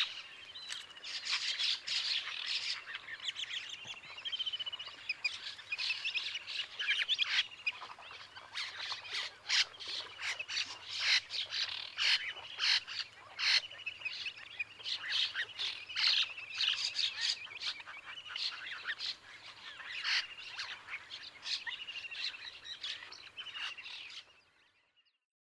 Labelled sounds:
Bank Myna (Acridotheres ginginianus)
- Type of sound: call